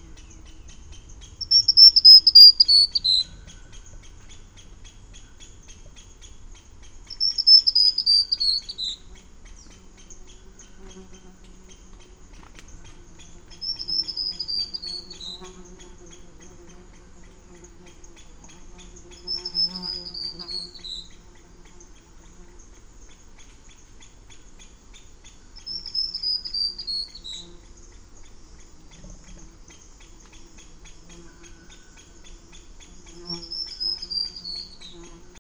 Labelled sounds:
Squamate Antbird (Myrmoderus squamosus)
- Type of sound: song